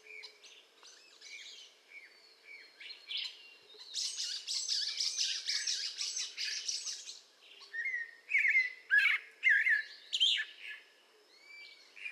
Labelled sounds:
Rufous-backed Thrush (Turdus rufopalliatus)
- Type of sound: song